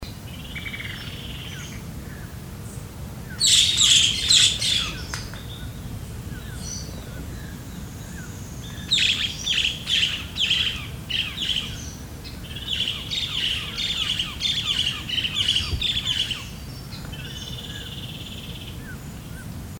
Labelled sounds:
Boat-billed Flycatcher (Megarynchus pitangua)
- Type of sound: call
- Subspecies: chrysogaster
- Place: Manabí: Reserva Lalo Loor, ridge, Ecuador
- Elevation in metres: 140
- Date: 2023-10-24 07:37